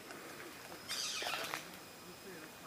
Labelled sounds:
Boat-billed Flycatcher (Megarynchus pitangua)
- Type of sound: call
- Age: adult
- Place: Parque Estadual da Serra Dourada, Mossâmedes, Goiás, Brazil
- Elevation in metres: 950
- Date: 2023-12-23 8:12
- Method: in the hand